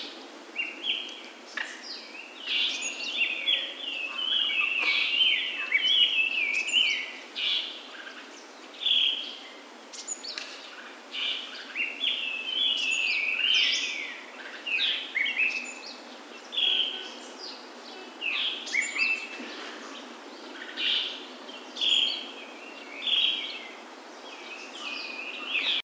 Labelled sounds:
White-bellied Drongo (Dicrurus caerulescens)
- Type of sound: song